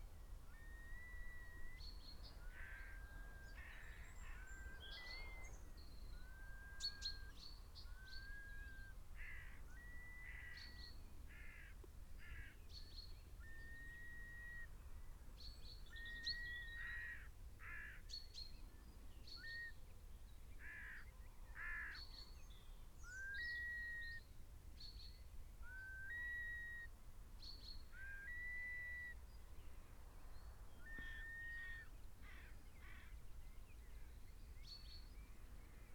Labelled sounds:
Eurasian Curlew (Numenius arquata)